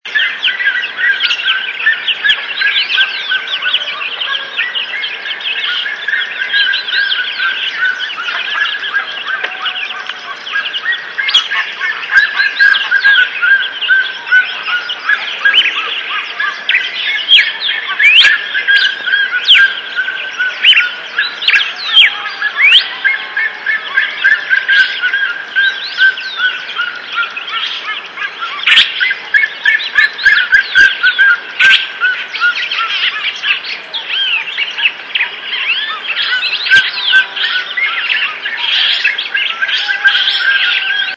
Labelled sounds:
Red-legged Seriema (Cariama cristata)
- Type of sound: song
- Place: Porteiras, Altinho, Pernambuco, Brazil
- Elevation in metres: 360
- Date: 2005-12-24 05:02
- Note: arboreal caatinga